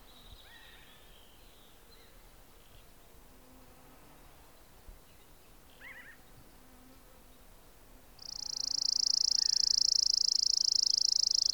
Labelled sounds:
Chipping Sparrow (Spizella passerina)
- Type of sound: song